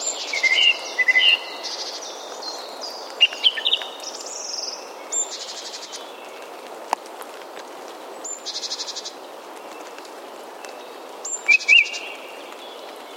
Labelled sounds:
Song Thrush (Turdus philomelos)
- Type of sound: song